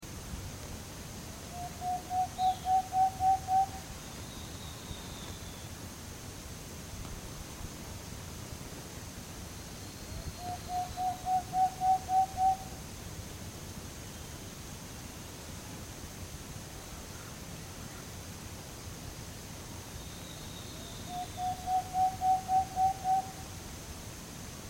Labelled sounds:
Thrush-like Antpitta (Myrmothera campanisona)
- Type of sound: song
- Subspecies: campanisona
- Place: Rio Grande, Sierra de Imataca, Bolívar, Venezuela
- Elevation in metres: 290
- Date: 1984-04-09